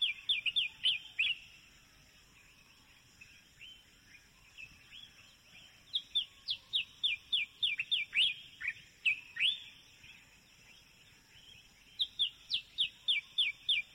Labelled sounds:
Splendid Sunbird (Cinnyris coccinigastrus)
- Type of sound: song